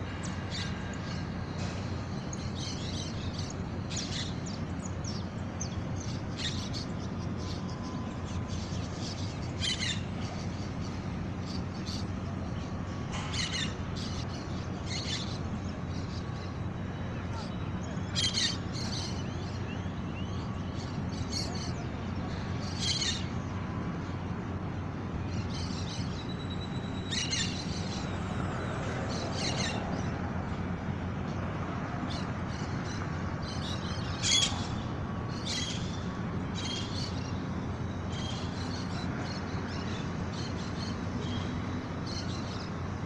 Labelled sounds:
Finsch's Parakeet (Psittacara finschi)
- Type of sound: song
- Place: Costa del Este, near Panama City, Panama
- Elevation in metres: 0
- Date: 2018-08-08 07:00